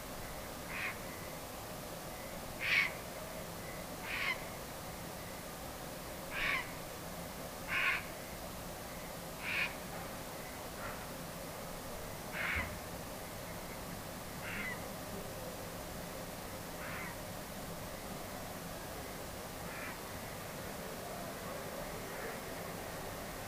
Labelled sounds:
Grey Heron (Ardea cinerea)
- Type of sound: call, flight call, nocturnal flight call, harsh
- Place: Rochefort, Charente-Maritime, Nouvelle-Aquitaine, France
- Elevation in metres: 10
- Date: 2024-04-18 21:45